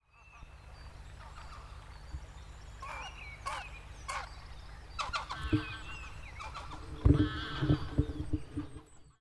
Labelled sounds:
Greylag Goose (Anser anser)
- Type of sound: aberrant, flight call
- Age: adult
- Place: Kinloch, Isle of Rum, Scotland, United Kingdom
- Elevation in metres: 10
- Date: 2022-03-27 09:07
- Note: Odd flight call as it flew over me